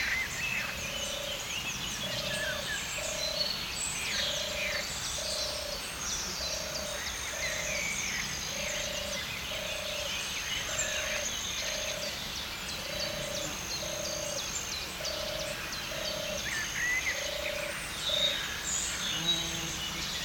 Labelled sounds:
European Turtle Dove (Streptopelia turtur)
- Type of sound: song
- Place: Šetnica uz Dravu (near Donja Dubrava), Općina Donja Dubrava, Međimurje County, Croatia
- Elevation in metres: 140
- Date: 2022-06-05 07:40